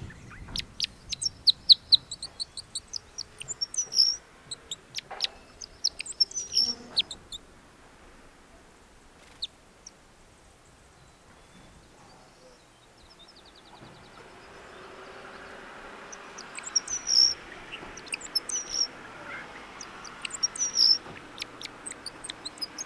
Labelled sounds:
Red Crossbill (Loxia curvirostra)